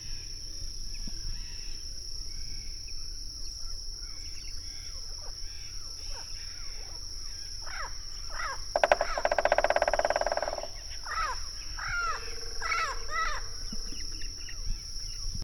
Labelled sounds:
Lineated Woodpecker (Dryocopus lineatus)
- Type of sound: drumming